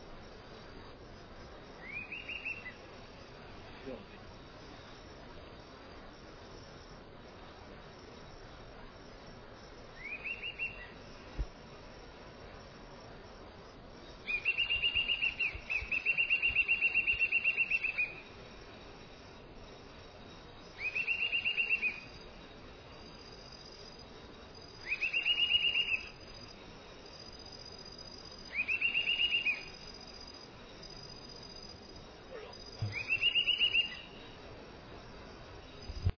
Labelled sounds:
Sibilant Sirystes (Sirystes sibilator)
- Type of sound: song